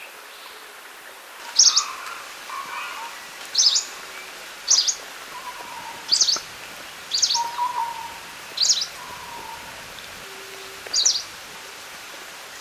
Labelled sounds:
Green Warbler (Phylloscopus nitidus)
- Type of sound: call
- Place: Arrenga Pool, Nuwara Eliya, Central Province, Sri Lanka
- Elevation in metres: 2200
- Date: 2007-03-11 07:00
- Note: Around small pond at km 23-24